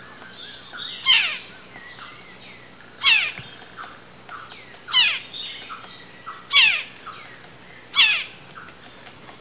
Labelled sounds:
Bronze-winged Woodpecker (Colaptes aeruginosus)
- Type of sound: call
- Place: Rancho El Cielo, Tamaulipas, Mexico
- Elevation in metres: 1000
- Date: 2000-06-04 11:00
- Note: ID certainty 100%. (Archiv. tape 103 side A track 24 seq. A)